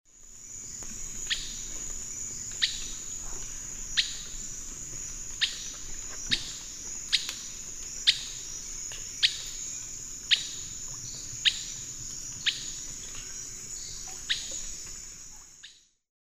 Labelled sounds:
Streaked Flycatcher (Myiodynastes maculatus)
- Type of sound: call, calls
- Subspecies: solitarius
- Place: Orellana: Laguna Añangu ('Napo Wildlife Center'), s-bank Río Napo, Ecuador
- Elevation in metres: 235